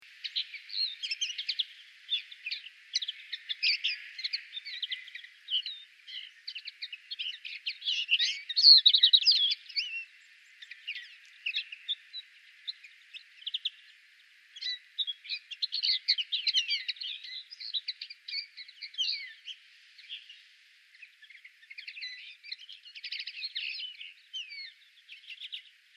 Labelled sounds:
European Greenfinch (Chloris chloris)
- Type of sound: song
- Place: Voorhaven Zeebrugge, West-Vlaanderen, Belgium
- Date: 2007-11-24 10:15
- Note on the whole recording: Large wintering group, a few apparently singing